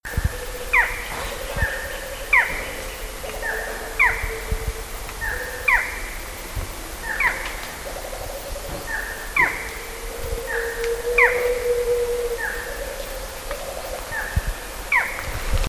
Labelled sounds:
Barred Forest Falcon (Micrastur ruficollis)
- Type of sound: song
- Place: Parque do Zizo, Sao Paulo State, Brazil
- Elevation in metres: 700
- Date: 2016-09-08 06:30